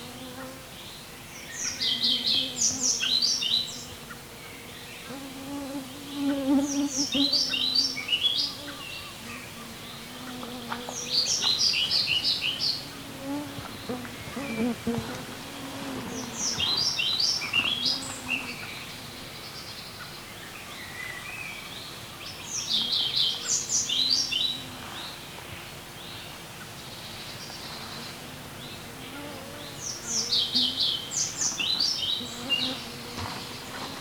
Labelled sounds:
European Pied Flycatcher (Ficedula hypoleuca)
- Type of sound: song